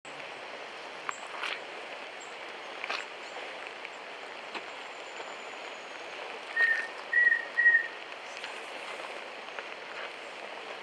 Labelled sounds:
White-bellied Antpitta (Grallaria hypoleuca)
- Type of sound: song
- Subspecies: hypoleuca
- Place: Villarrica, Tolima, Colombia
- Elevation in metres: 2100
- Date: 2021-10-09 06:30